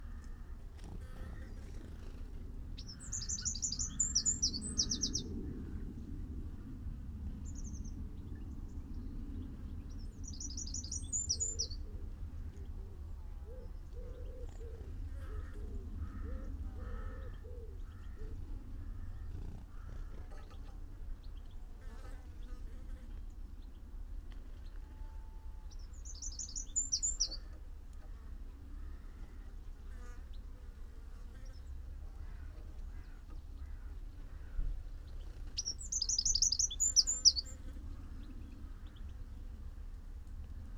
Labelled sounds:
Eurasian Wren (Troglodytes troglodytes)
- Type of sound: song
- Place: Ballymoney, Wexford, County Wexford, Ireland
- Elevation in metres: 40
- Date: 2022-08-25 09:00